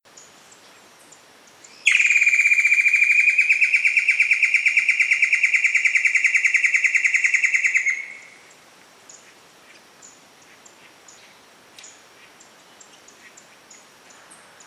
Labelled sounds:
Giant Antshrike (Batara cinerea)
- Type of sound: song
- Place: La Caldera Department, Salta, Argentina
- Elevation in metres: 1400
- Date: 2015-05-08 10:30